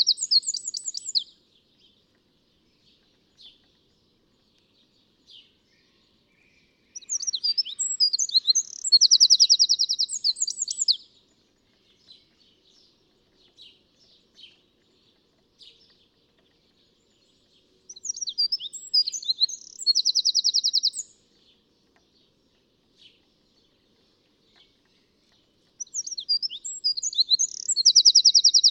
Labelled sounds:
Eurasian Wren (Troglodytes troglodytes)
- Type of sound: song